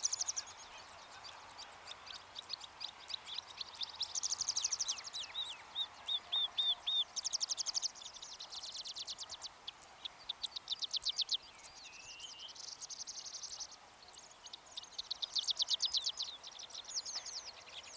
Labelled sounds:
Singing Bush Lark (Mirafra cantillans)
- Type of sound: song